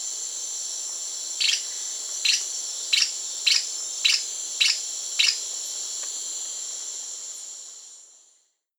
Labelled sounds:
Golden-winged Tody-Flycatcher (Poecilotriccus calopterus)
- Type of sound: call
- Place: Reserva Natural La Isla Escondida, Orito, Putumayo, Colombia
- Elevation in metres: 850
- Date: 2018-12-30 07:00